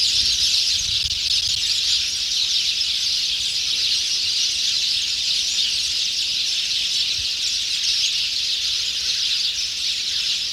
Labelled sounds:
Spanish Sparrow (Passer hispaniolensis)
- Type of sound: dawn chorus